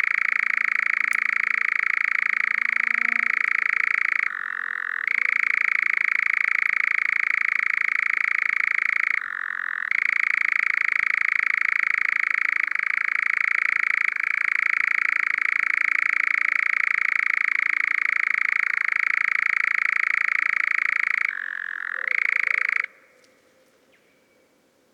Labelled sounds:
European Nightjar (Caprimulgus europaeus)
- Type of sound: song